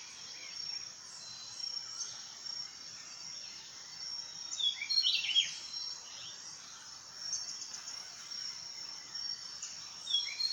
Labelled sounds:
Rufous-breasted Wren (Pheugopedius rutilus)
- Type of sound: song